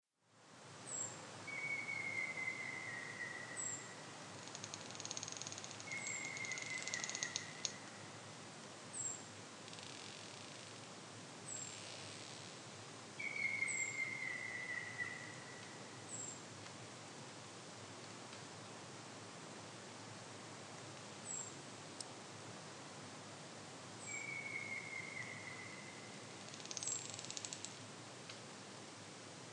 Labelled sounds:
Grey-headed Woodpecker (Picus canus)
- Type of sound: song
- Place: Rötmyran, Östervåla area, Uppland, Sweden
- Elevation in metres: 80
- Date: 2014-03-11 09:00